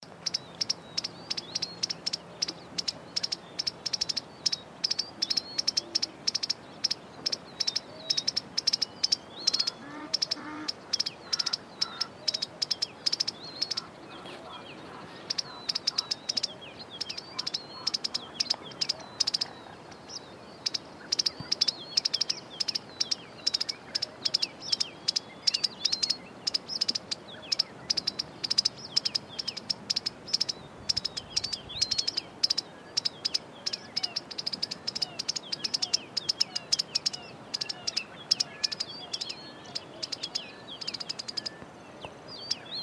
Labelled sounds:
African Firefinch (Lagonosticta rubricata)
- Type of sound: alarm call, song
- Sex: male
- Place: Grahamstown, Western District, Eastern Cape, South Africa
- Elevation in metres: 340
- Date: 2019-04-28 10:00
- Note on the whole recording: Male bird seen singing from a small Acacia tree near long grass that was in seed. In this clip it starts off with alarm calls and later it starts singing in trills and whistles